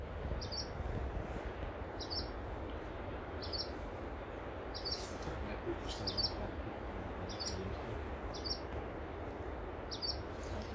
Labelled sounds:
Hume's Leaf Warbler (Phylloscopus humei)
- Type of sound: call
- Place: Lille Vejlsø, Køge Bugt Strandpark, Ishøj Kommune, Denmark
- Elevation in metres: 0
- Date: 2022-11-27 13:59
- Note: Recorded with mobilephone. Recording slightly edited by noise reduction (Audacity standard settings) to reduce wind noise. The bird has been at the same location a couple of days. During my visit, it was active feeding and moving around in the same shrub most of the time, often calling. It was seen very well several times